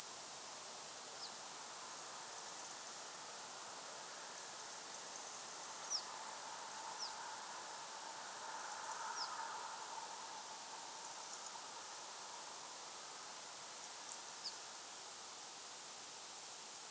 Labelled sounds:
Western Yellow Wagtail (Motacilla flava)
- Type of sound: nocturnal flight call
- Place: Amersfoort, Amersfoort, Utrecht, Netherlands
- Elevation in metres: 30
- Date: 2022-08-23 06:50